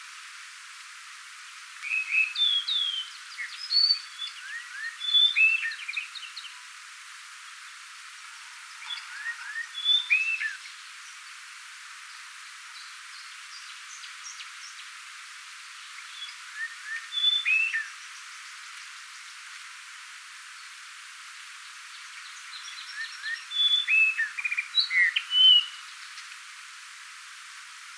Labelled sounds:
Mountain Yellow Warbler (Iduna similis)
- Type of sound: song
- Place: North Kinangop (near Mai Maharo), North Kinangop, Nyandarua County, Kenya
- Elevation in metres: 2900
- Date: 2022-04-11 09:30